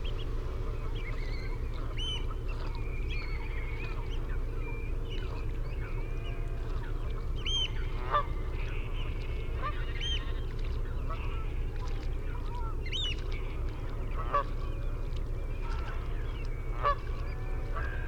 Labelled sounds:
Canada Goose (Branta canadensis)
- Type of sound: call